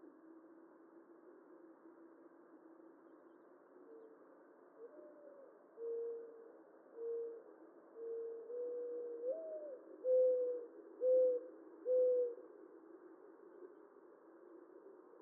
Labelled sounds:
Mourning Dove (Zenaida macroura)